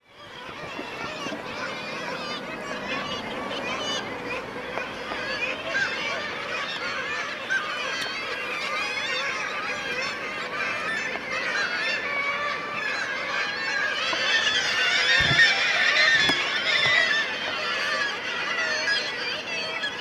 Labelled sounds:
Black-legged Kittiwake (Rissa tridactyla)
- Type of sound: call
- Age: adult
- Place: Vardø rådhus (near Vardø), Vardø kommune, Troms og Finnmark, Norway
- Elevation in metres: 0
- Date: 2023-06-14 20:30
- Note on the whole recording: Cacophony from a colony. Windy day. Hpf